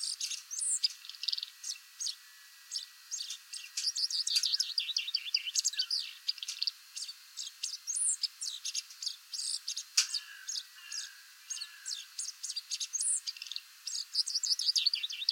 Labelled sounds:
Common Chaffinch (Fringilla coelebs)